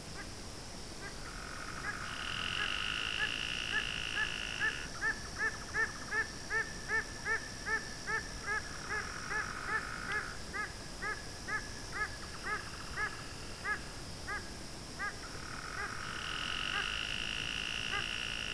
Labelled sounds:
Madagascar Owl (Asio madagascariensis)
- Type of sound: song
- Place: Andasibe (near Menalamba), Moramanga, Faritra Alaotra-Mangoro, Madagascar
- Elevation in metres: 1000
- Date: 2023-09-01 02:00
- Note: Full-night recorded in this small wetland